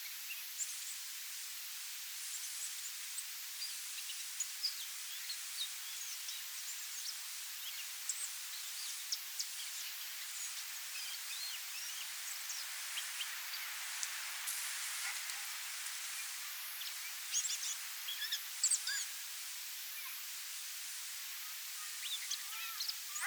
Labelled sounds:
Blue-grey Gnatcatcher (Polioptila caerulea)